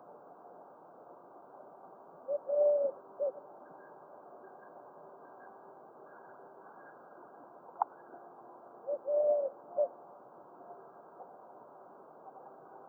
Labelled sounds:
Eurasian Collared Dove (Streptopelia decaocto)
- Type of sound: song